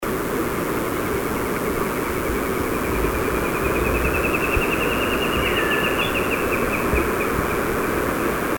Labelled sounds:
Tyrannine Woodcreeper (Dendrocincla tyrannina)
- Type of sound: song
- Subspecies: tyrannina
- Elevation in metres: 2100
- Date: 1990-09-02 18:40